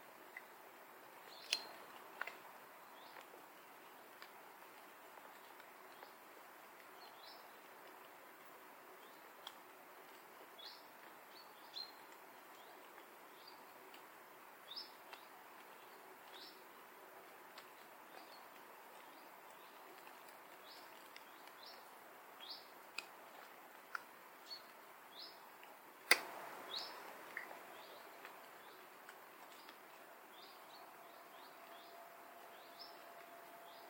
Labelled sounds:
Common Chaffinch (Fringilla coelebs)
- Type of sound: call